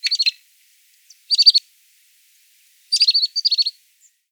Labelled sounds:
Wood Sandpiper (Tringa glareola)
- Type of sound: call
- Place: Klerksdorp, Southern DC, North West, South Africa
- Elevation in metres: 1300
- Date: 2019-05-10 12:00
- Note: This bird called from dry grasslands near Leeudoringstad